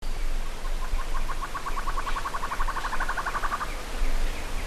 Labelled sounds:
Amazonian Antshrike (Thamnophilus amazonicus)
- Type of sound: song
- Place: Fazenda Furna Azul, Rio Araguaia, Ananás, Tocantins State, Brazil
- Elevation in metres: 130
- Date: 2009-07-27 09:00